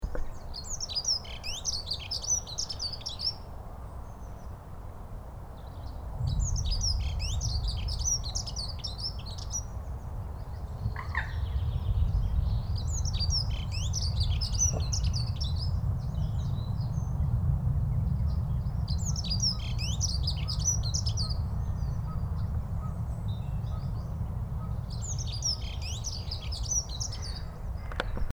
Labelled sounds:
Dunnock (Prunella modularis)
- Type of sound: song
- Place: Great Britain (near Manton), Rutland, England, United Kingdom
- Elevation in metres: 90
- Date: 2020-03-06 09:00